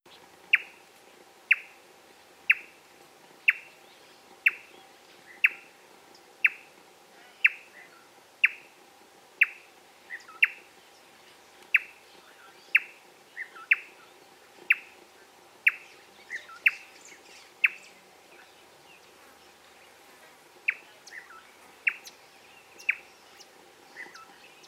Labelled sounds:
Grey Wren-Warbler (Calamonastes simplex)
- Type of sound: song
- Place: Tortilis Camp, Amboseli, Kajiado County, Kenya
- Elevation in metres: 1200
- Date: 2023-05-16 10:59